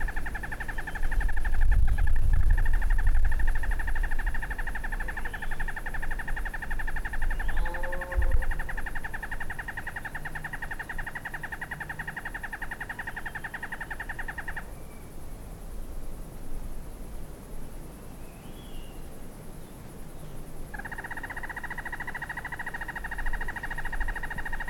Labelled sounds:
Ash-colored Tapaculo (Myornis senilis)